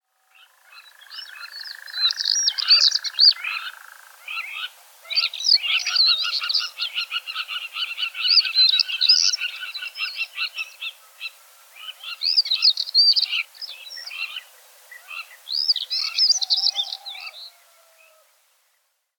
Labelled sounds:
African Stonechat (Saxicola torquatus)
- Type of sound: song
- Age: adult
- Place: City of Matlosana (near Klerksdorp), Southern DC, North West, South Africa
- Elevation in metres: 1400
- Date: 2021-11-13 04:30
- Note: Bird singing in the dark in dried out wetland. Some recorder noise nose reduced